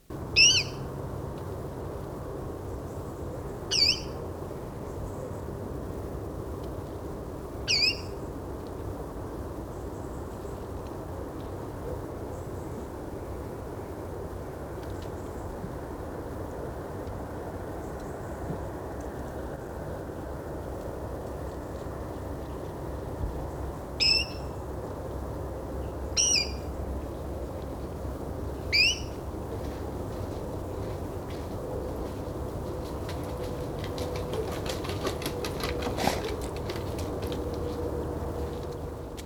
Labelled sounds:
Water Rail (Rallus aquaticus)
- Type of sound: call
- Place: Fairburn Ings, North Yorkshire, England, United Kingdom
- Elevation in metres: 10
- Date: 1995-12-24